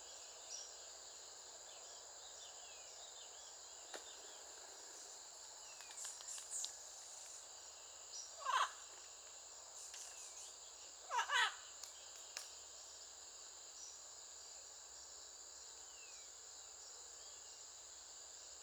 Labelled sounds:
Yellow-headed Amazon (Amazona oratrix)
- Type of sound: call